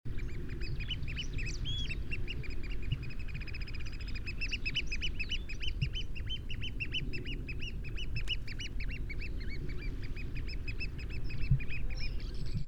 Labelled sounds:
Eurasian Oystercatcher (Haematopus ostralegus)
- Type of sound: call
- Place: Ballygassan, Louth, County Louth, Ireland
- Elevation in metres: 0
- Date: 2022-05-02 12:00